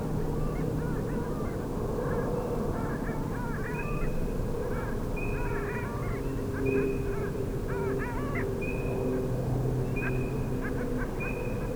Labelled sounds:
Long-tailed Duck (Clangula hyemalis)
- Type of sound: nocturnal flight call
- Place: Township Of Cavan Monaghan (near Millbrook), Peterborough County, Ontario, Canada
- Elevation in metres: 260
- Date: 2023-05-17 22:00
- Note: Recorded at Millbrook NFC station